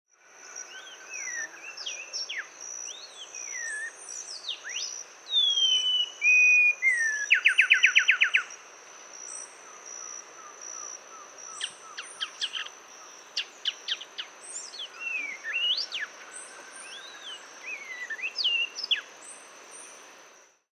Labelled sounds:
Coraya Wren (Pheugopedius coraya)
- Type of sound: call, song
- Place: Mozeskreek area, W Suriname, Suriname
- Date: 2014-03-12 06:30